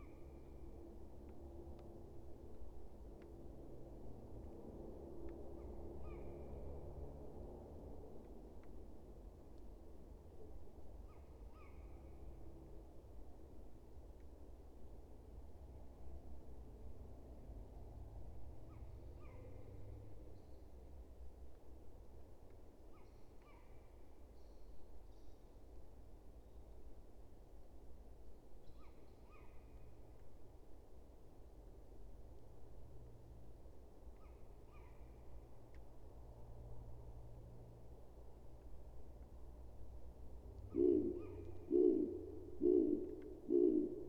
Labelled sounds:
Great Grey Owl (Strix nebulosa)